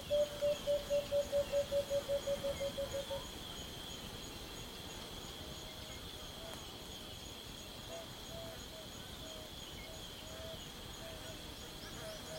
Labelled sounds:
Emerald-spotted Wood Dove (Turtur chalcospilos)
- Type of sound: song